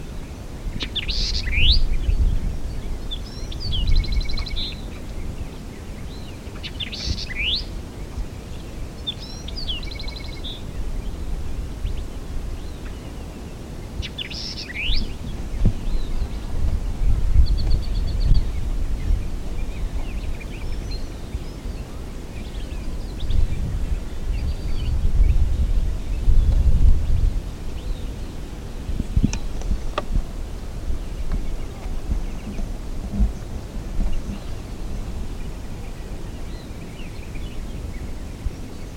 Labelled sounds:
White-eyed Vireo (Vireo griseus)
- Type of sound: song
- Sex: male
- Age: adult
- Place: Brownsville, Cameron County, Texas, United States
- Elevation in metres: 0
- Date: 1999-04-11 08:00
- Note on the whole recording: This recording was made as part of a White-eyed Vireo project to evaluate song types in the population of far South Texas. Two long periods without vocalizations were edited out to shorten the file. Personal reference number REF174